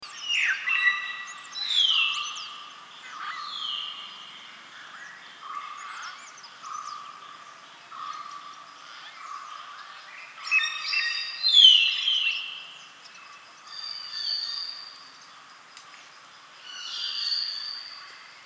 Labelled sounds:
Southern Hill Myna (Gracula indica)
- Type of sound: call
- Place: Thattekad Bird Sanctuary--Urulanthanni, Idukki County, Kerala, India
- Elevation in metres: 60
- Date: 2016-02-01 16:44